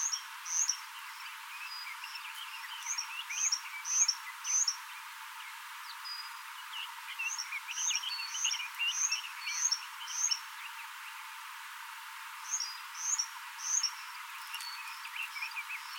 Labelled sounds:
Russet Bush Warbler (Locustella mandelli)
- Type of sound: song